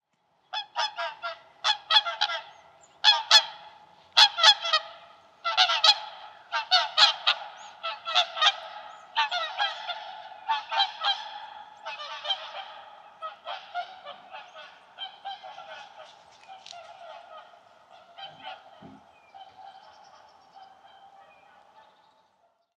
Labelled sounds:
Whooper Swan (Cygnus cygnus)
- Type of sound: flight call
- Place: Bådahällan, Umeå Municipality, Västerbotten County, Sweden
- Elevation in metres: 0
- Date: 2023-04-07 12:00